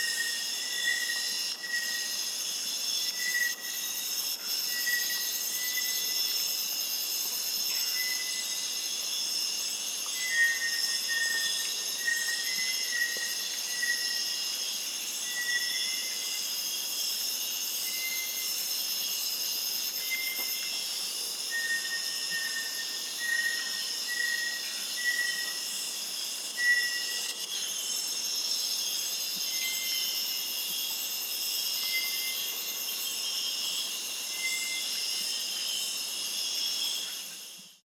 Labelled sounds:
Bartlett's Tinamou (Crypturellus bartletti)
- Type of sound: song